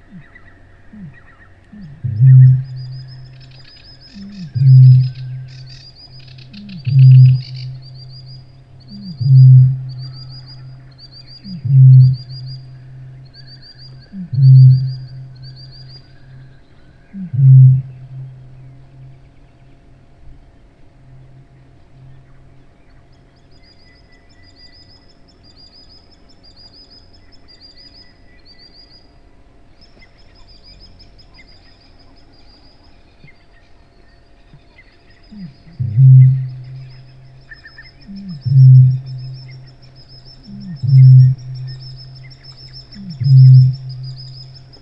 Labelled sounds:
Eurasian Bittern (Botaurus stellaris)
- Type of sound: song